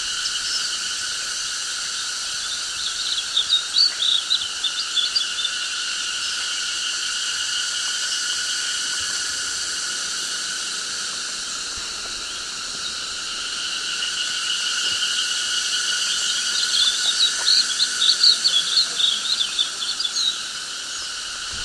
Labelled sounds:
Turquoise Flycatcher (Eumyias panayensis)
- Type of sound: song
- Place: Lore Lindu National Park, Sulawesi, Indonesia
- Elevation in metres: 1900
- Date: 2013-09-28 11:00